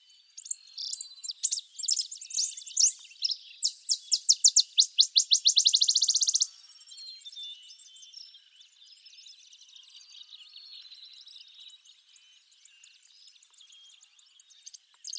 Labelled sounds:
Botteri's Sparrow (Peucaea botterii)
- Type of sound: dawn song